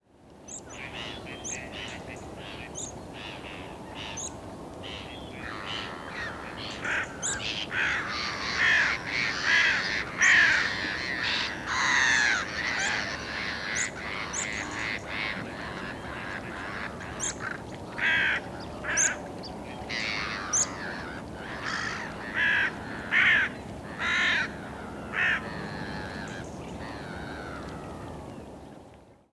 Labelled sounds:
Water Pipit (Anthus spinoletta)
- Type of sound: flight call
- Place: Leiblach Mündung, bei Bregenz, Vorarlberg, Austria
- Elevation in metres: 400
- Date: 2021-11-19 09:25